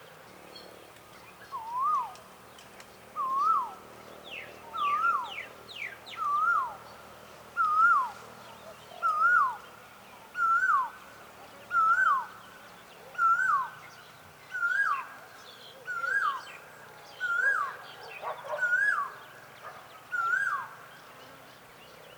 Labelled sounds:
Asian Koel (Eudynamys scolopaceus)
- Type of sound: song
- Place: Chiang Dao paddies, Thailand
- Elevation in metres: 390
- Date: 2016-02-29 10:00